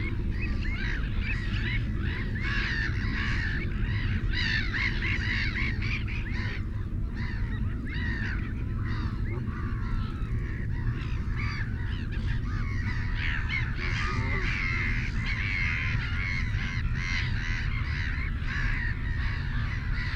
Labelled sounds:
Black-headed Gull (Chroicocephalus ridibundus)
- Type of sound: call